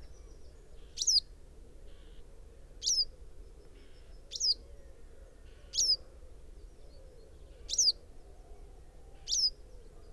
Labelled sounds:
Western Yellow Wagtail (Motacilla flava)